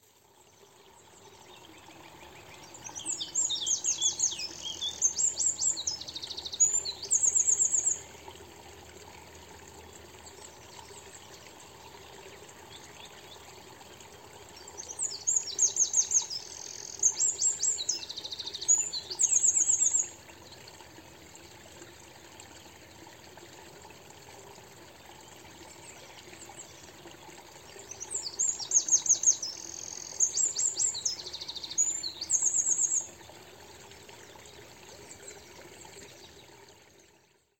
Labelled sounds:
Eurasian Wren (Troglodytes troglodytes)
- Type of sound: song
- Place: Cuenca Alta del Manzanares (near Soto del Real), Madrid, Comunidad de Madrid, Spain
- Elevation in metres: 900
- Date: 2020-05-18 8:30